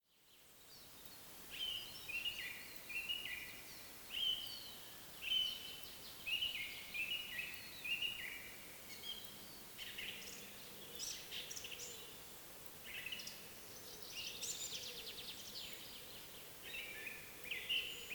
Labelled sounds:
Song Thrush (Turdus philomelos)
- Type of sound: song
- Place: Gmina Dubeninki (near Boczki), Gołdap County, Warmian-Masurian Voivodeship, Poland
- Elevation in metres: 200
- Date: 2020-03-27 06:30
- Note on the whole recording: Temperate coniferous forest. Autonomous recorder (AudioMoth)